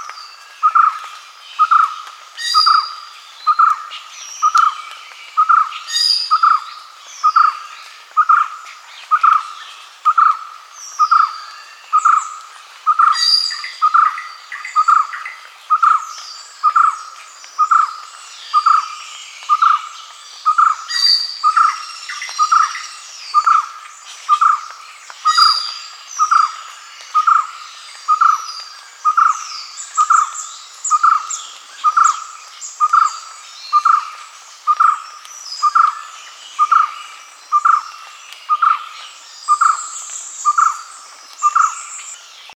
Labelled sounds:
White-cheeked Barbet (Psilopogon viridis)
- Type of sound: song